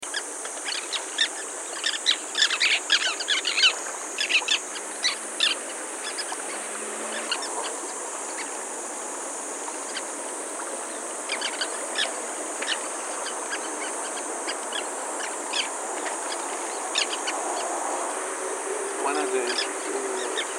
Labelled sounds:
Roseate Tern (Sterna dougallii)
- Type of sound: flight call
- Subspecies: bangsi
- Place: Nago, Okinawa Prefecture, Japan
- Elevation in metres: 0
- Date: 2013-06-14 15:53